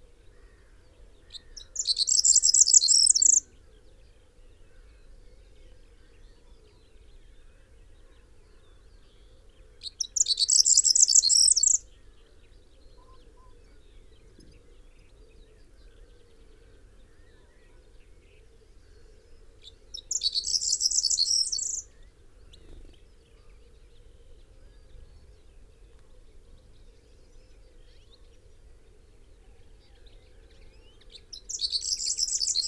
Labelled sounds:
Corn Bunting (Emberiza calandra)